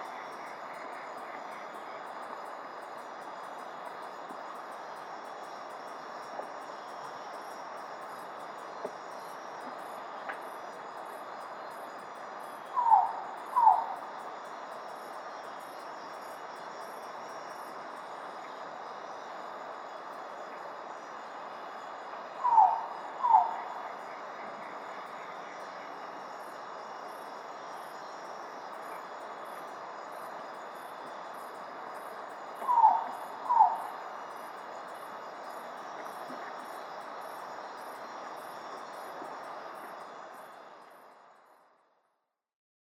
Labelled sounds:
Papuan Boobook (Ninox theomacha)
- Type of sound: song